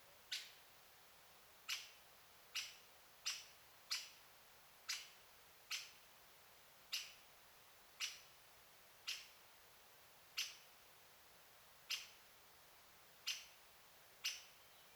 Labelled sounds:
Great Spotted Woodpecker (Dendrocopos major)